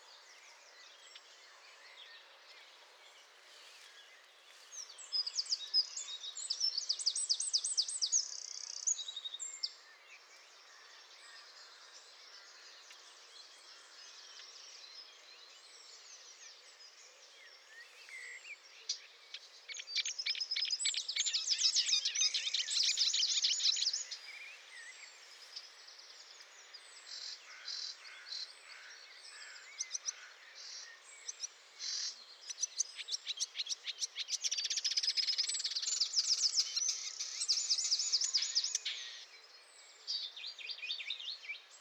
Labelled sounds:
Marsh Warbler (Acrocephalus palustris)